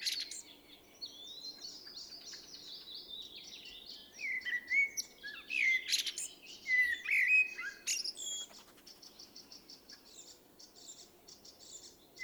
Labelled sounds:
Common Blackbird (Turdus merula)
- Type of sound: song